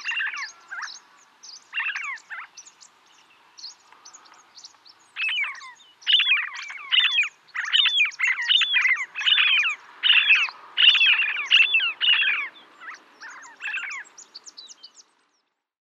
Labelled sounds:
Snow Partridge (Lerwa lerwa)
- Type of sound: call